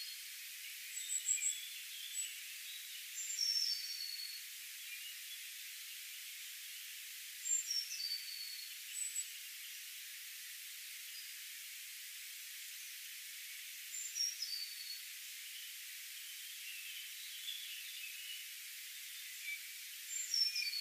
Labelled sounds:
Eurasian Blue Tit (Cyanistes caeruleus)